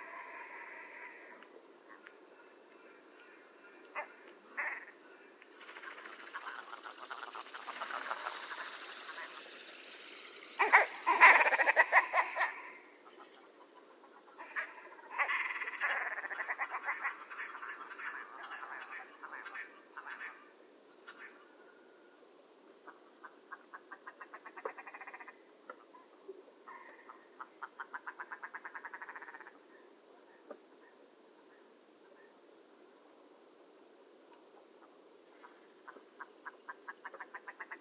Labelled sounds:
Willow Ptarmigan (Lagopus lagopus)